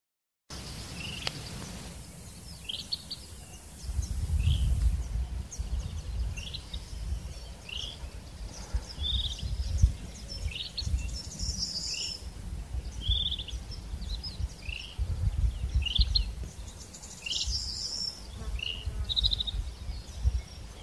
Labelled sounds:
Rufous-tailed Scrub Robin (Cercotrichas galactotes)
- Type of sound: song
- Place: Tajo - Salor (near Garrovillas de Alconétar), Cáceres, Extremadura, Spain
- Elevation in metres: 320
- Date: 2018-06-17 09:00